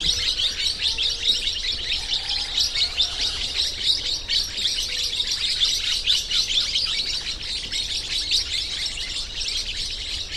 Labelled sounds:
Mexican Parrotlet (Forpus cyanopygius)
- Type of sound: song
- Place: San Joaquin, Cuauhtémoc, Colima, Mexico
- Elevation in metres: 650
- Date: 2016-08-25 15:30